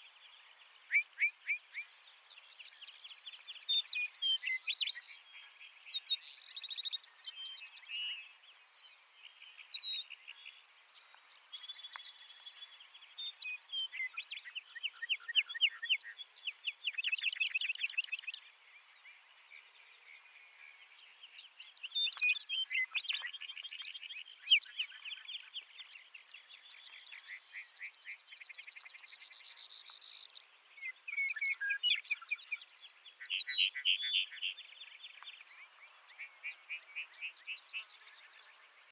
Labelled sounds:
Lark Bunting (Calamospiza melanocorys)
- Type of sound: song